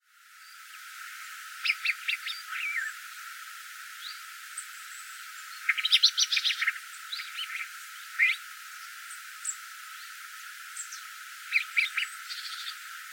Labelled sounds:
Common Blackbird (Turdus merula)
- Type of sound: subsong
- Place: Arboretum Ellerhoop, Schleswig-Holstein, Germany
- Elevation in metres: 9
- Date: 2012-09-02